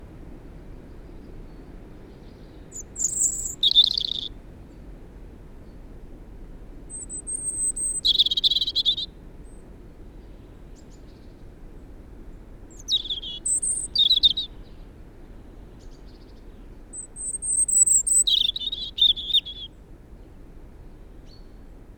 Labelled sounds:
European Robin (Erithacus rubecula)
- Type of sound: song
- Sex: male
- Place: Ryedale District (near West Lutton), North Yorkshire, England, United Kingdom
- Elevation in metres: 100
- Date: 2014-02-16 08:08
- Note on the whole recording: Robin song ... not filtered ... parabolic ... windy background